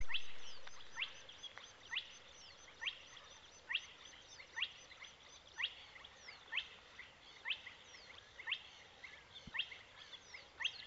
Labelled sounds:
Spotted Crake (Porzana porzana)
- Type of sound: song
- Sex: male
- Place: Poretskiy rayon, Chuvashia, Russian Federation
- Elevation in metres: 80
- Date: 2013-04-21 04:30